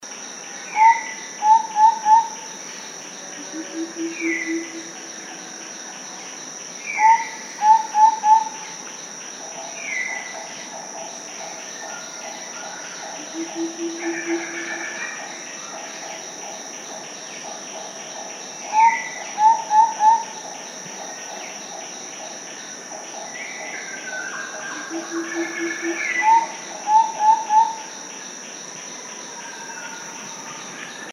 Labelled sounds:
Fluffy-backed Tit-Babbler (Macronus ptilosus)
- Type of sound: song
- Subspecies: ptilosus
- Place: Taman Negara, Pahang, Malaysia
- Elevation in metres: 75
- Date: 2008-06-01 10:24